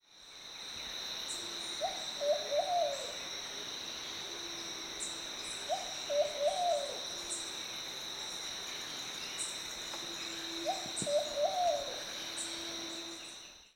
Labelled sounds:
Plumbeous Pigeon (Patagioenas plumbea)
- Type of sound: song
- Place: Arutam community, Ecuador
- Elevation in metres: 950
- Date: 2015-02-13 08:00